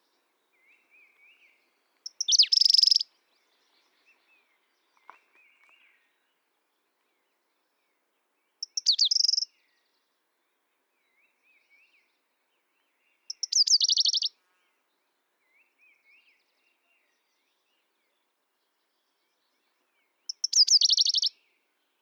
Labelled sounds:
Yellow-streaked Warbler (Phylloscopus armandii)
- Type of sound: song